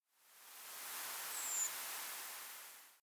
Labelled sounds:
Redwing (Turdus iliacus)
- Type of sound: nocturnal flight call
- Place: Vitry-sur-Seine, Val-de-Marne, Île-de-France, France
- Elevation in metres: 60
- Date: 2020-03-07 01:30
- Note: High-pass filtered (3000Hz, 12dB)